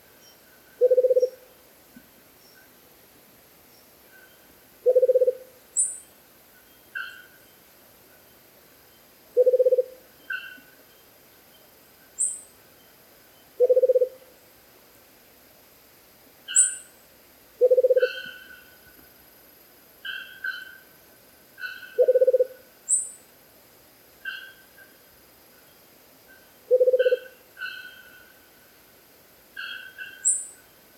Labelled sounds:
Rufous-capped Motmot (Baryphthengus ruficapillus)
- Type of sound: song
- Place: Rio Bonito de Baixo - Nova Friburgo - RJ, Brazil
- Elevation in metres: 800
- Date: 2023-06-04 11:45